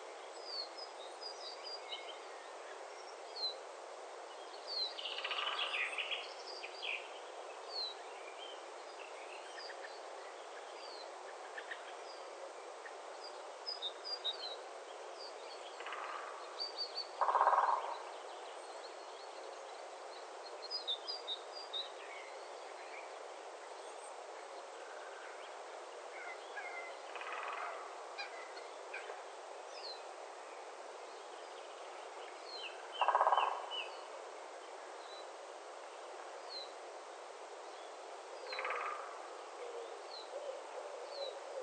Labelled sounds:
Great Spotted Woodpecker (Dendrocopos major)